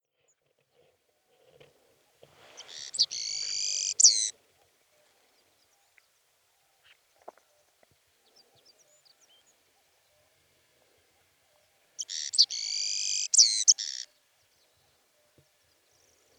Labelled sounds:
Pechora Pipit (Anthus gustavi)
- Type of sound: song
- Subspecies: menzbieri
- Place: Muraviovka Park, Russian Federation
- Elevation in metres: 120
- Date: 2017-06-04 06:30